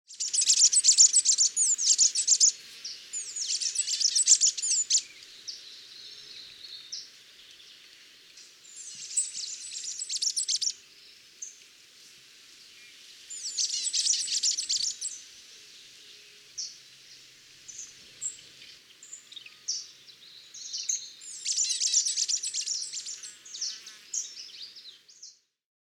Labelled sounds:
Black-capped Warbling Finch (Microspingus melanoleucus)
- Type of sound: song
- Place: Taco Pozo, Chaco, Argentina
- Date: 2013-10-22 07:00